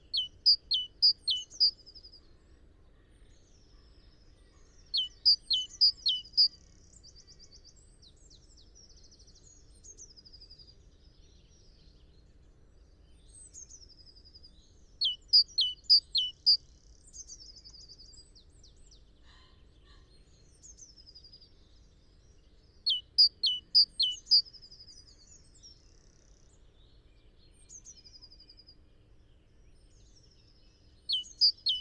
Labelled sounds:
Great Tit (Parus major)
- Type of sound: song